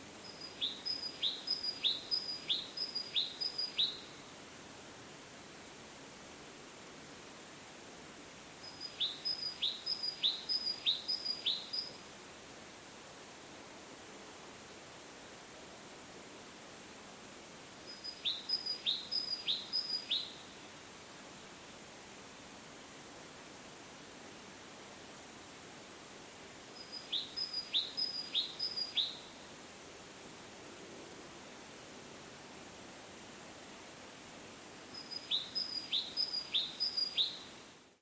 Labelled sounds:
Great Tit (Parus major)
- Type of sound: song